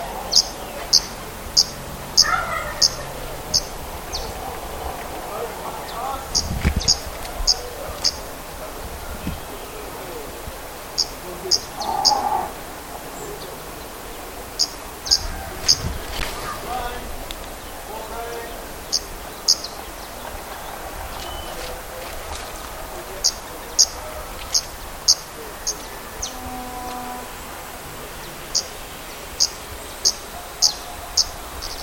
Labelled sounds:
Sparkling Violetear (Colibri coruscans)